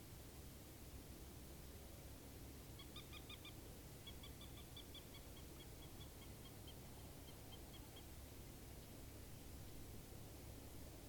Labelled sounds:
Common Moorhen (Gallinula chloropus)
- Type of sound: nocturnal flight call
- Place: North Leigh, Oxfordshire., United Kingdom
- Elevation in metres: 140
- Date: 2020-04-19 02:00